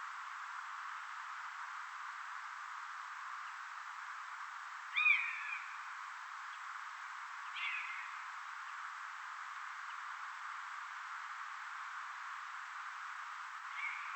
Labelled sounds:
Eurasian Jay (Garrulus glandarius)
- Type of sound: call